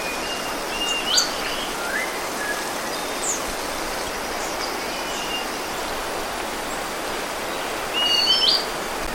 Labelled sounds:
Peruvian Tyrannulet (Zimmerius viridiflavus)
- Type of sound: song
- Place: Abra Patricia, San Martin, Peru
- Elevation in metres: 1800
- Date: 2014-05-17 10:00